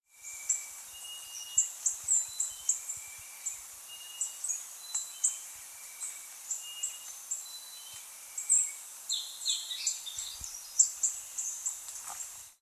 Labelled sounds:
Yellow-scarfed Tanager (Iridosornis reinhardti)
- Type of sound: call
- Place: Abra Patricia road, San Martín, Peru
- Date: 2008-01-05 07:45
- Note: ID certainty 95%. (Archiv. tape 526 side A track 108 seq. A)